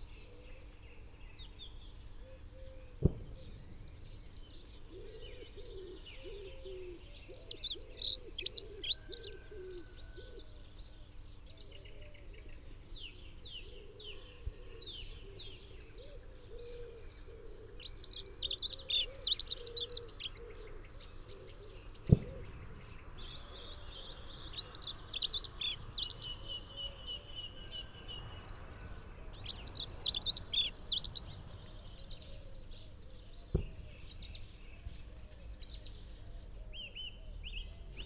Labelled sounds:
Dunnock (Prunella modularis)
- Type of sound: song